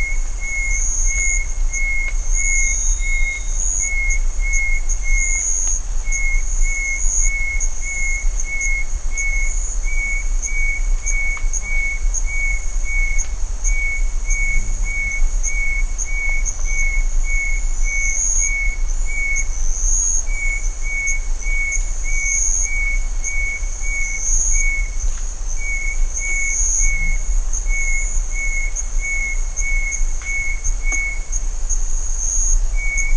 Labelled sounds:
Rondonia Bushbird (Clytoctantes atrogularis)
- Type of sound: song